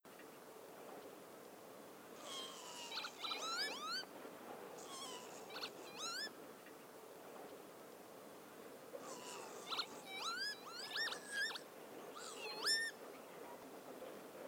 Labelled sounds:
Northern Lapwing (Vanellus vanellus)
- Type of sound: flight call
- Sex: male
- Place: IJsselstein, IJsselstein, Utrecht, Netherlands
- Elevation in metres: 0
- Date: 2020-03-08 09:10
- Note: Calling during territorial flight